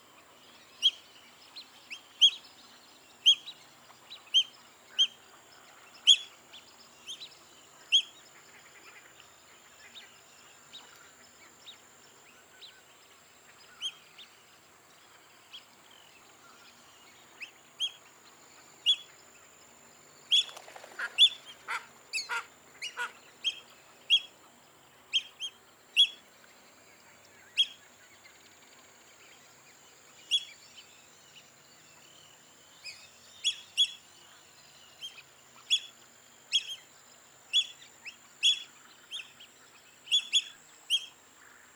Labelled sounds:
Black-bellied Whistling Duck (Dendrocygna autumnalis)